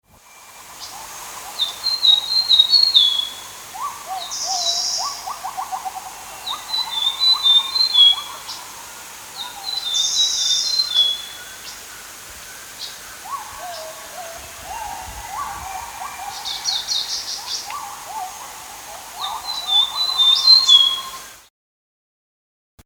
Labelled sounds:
Brown Fulvetta (Alcippe brunneicauda)
- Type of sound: song
- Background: Bornean Gibbon (Hylobates muelleri)
- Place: Danum Valley, Sabah, Borneo, Malaysia
- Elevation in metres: 280